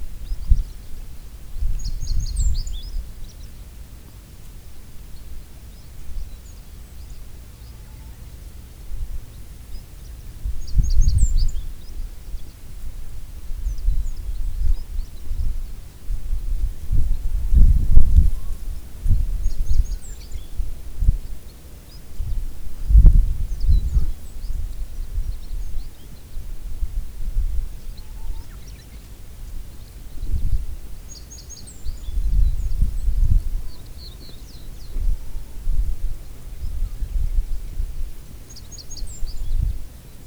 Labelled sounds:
Japanese Reed Bunting (Emberiza yessoensis)
- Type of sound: song